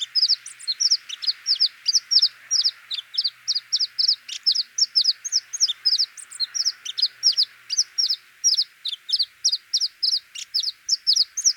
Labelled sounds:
Glossy Flowerpiercer (Diglossa lafresnayii)
- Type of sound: song